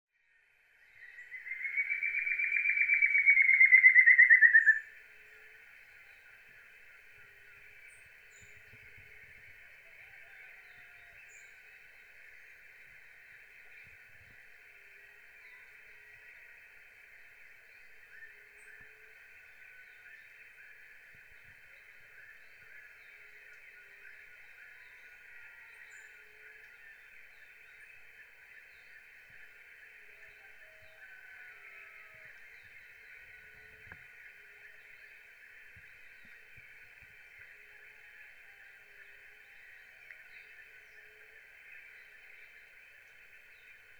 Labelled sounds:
Ivory-billed Woodcreeper (Xiphorhynchus flavigaster)
- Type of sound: song
- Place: Morazan, El Salvador
- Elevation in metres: 1400
- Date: 2014-03-30
- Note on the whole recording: Amplified recording. Very noisy background. Recorded at Cerro Cacahuatique Natural Protected Area